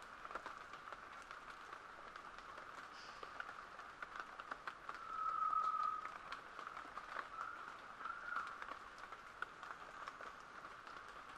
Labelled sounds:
Solitary Tinamou (Tinamus solitarius)
- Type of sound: song